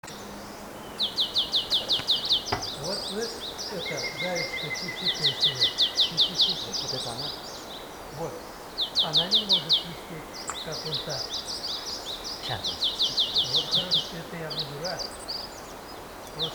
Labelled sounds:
Marsh Tit (Poecile palustris)
- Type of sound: song
- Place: Chernigovskiy rayon, Primorskiy kray, Russian Federation
- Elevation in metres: 180
- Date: 2015-05-02 09:00